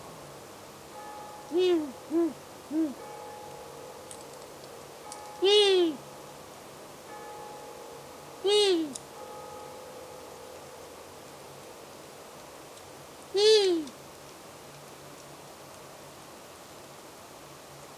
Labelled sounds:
Long-eared Owl (Asio otus)
- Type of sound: call
- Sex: female
- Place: Chassey, Côte-d'Or, Bourgogne-Franche-Comté, France
- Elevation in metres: 320
- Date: 2023-04-08 22:59